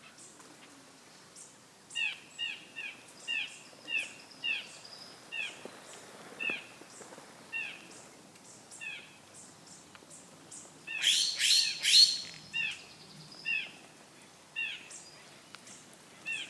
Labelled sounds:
California Scrub Jay (Aphelocoma californica)
- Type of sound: call